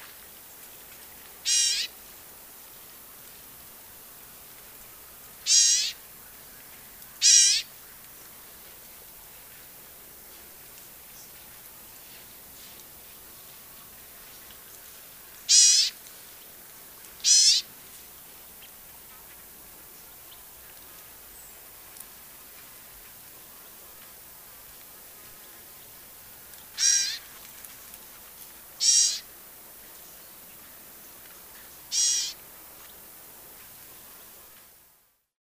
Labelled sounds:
Black-capped Gnatcatcher (Polioptila nigriceps)
- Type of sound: call